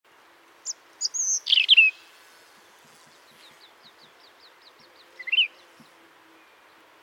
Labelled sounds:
Whinchat (Saxicola rubetra)
- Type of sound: song
- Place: Lierne, Trøndelag, Norway
- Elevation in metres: 380
- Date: 2020-06-09 11:10